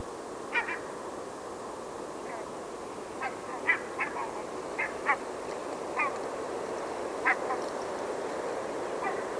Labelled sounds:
Barnacle Goose (Branta leucopsis)
- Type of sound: flight call
- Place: Maarn, Utrechtse Heuvelrug, Utrecht, Netherlands
- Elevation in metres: 10
- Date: 2018-02-08 22:30